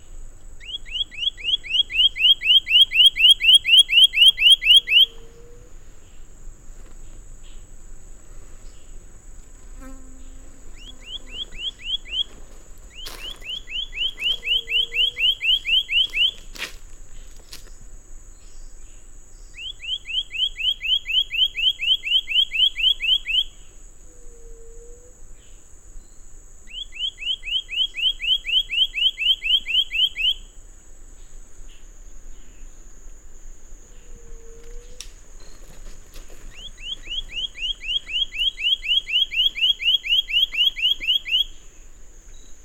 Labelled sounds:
Grey-chested Greenlet (Hylophilus semicinereus)
- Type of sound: song